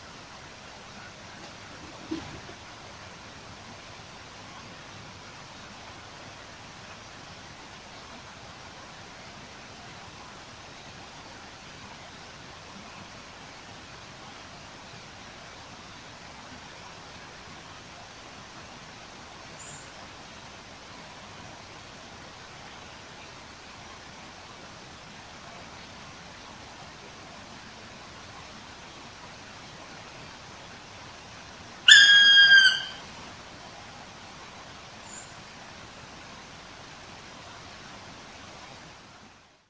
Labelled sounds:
Black Woodpecker (Dryocopus martius)
- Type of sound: call